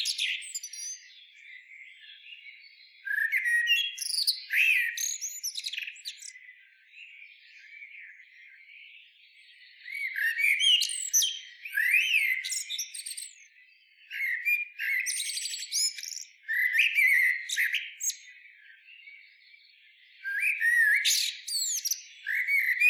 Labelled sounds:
Common Blackbird (Turdus merula)
- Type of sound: song